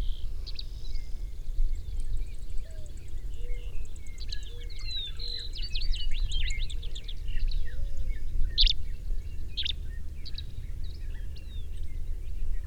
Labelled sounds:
Brewer's Sparrow (Spizella breweri)